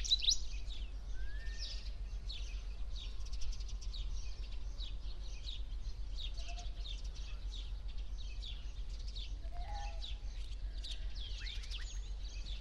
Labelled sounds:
House Bunting (Emberiza sahari)
- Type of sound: song